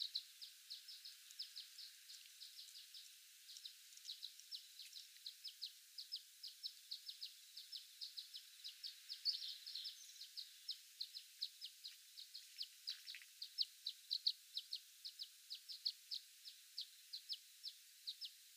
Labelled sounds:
Violet-green Swallow (Tachycineta thalassina)
- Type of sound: flight dawn song